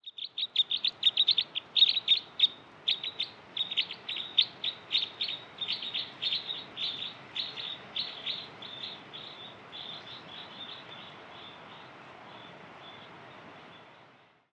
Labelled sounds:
Red Crossbill (Loxia curvirostra)
- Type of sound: flight call
- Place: Bäcksjön, Umeå, Västerbottens län, Sweden
- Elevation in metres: 70
- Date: 2024-02-05 08:30
- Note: SNR 45dB (ISO/ITU). Call type N4/C & N8/X